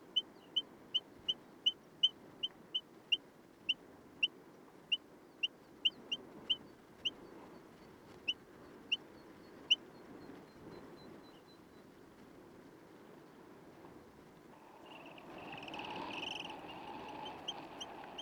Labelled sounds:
Eurasian Dotterel (Charadrius morinellus)
- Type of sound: song